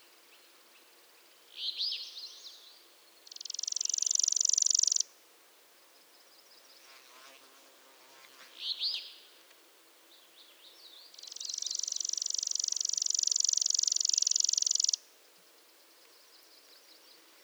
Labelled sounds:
Chipping Sparrow (Spizella passerina)
- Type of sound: song